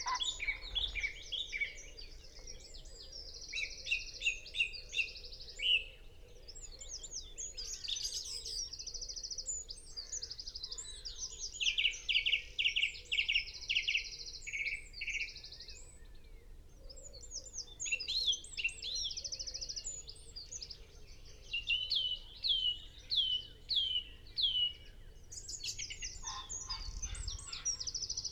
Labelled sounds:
Song Thrush (Turdus philomelos)
- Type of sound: song